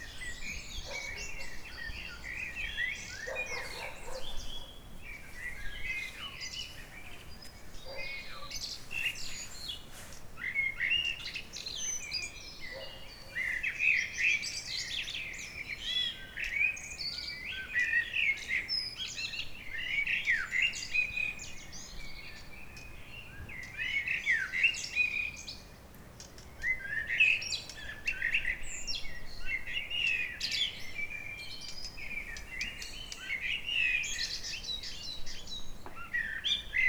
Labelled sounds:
Common Blackbird (Turdus merula)
- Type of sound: song